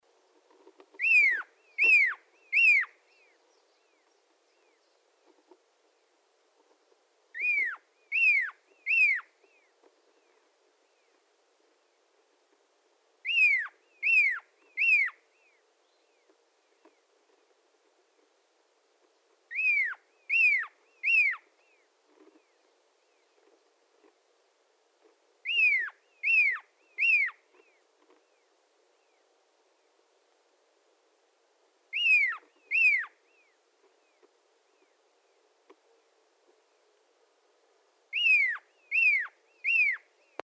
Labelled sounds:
Ocellated Tapaculo (Acropternis orthonyx)
- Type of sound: song
- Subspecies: infuscatus
- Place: 15 km W Tufiño, Carchi, Ecuador
- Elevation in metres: 3400
- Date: 1997-07-31 10:25
- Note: About 1m up in Chuquea-dominated elfin forest. Response to playback of previous cut (same individual). Bird collected (LSUMZ)